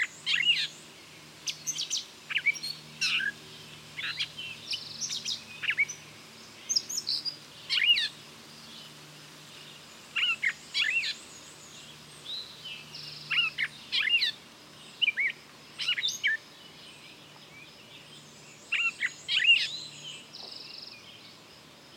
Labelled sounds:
Grey Catbird (Dumetella carolinensis)